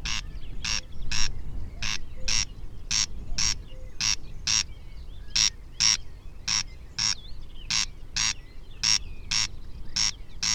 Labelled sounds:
Corn Crake (Crex crex)
- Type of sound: song